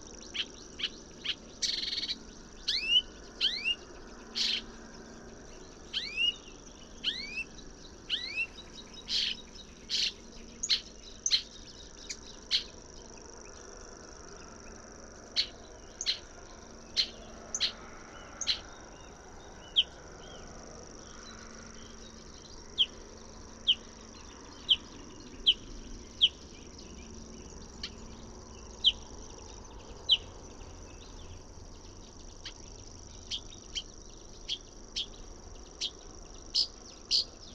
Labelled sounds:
Marsh Warbler (Acrocephalus palustris)